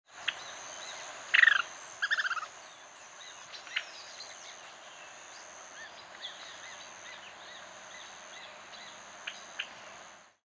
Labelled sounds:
Smoky-fronted Tody-Flycatcher (Poecilotriccus fumifrons)
- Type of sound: call
- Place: Colakreek, Para, Suriname
- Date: 2014-03-22 11:30